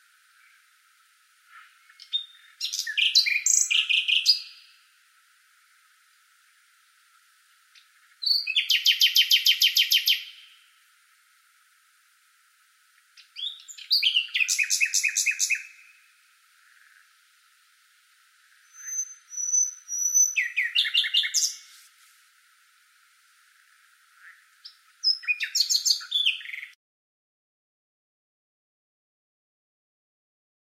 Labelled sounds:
Common Nightingale (Luscinia megarhynchos)
- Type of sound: song